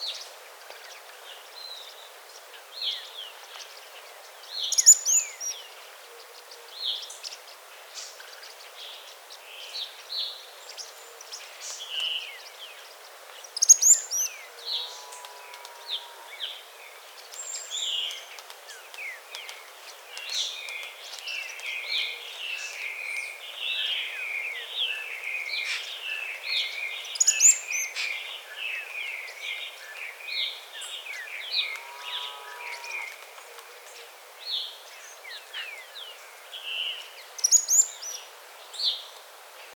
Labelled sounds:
Ecuadorian Piculet (Picumnus sclateri)
- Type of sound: song